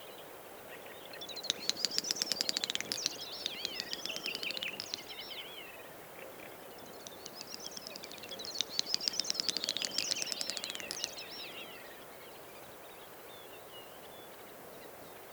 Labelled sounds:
Great Snipe (Gallinago media)
- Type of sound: lekking display male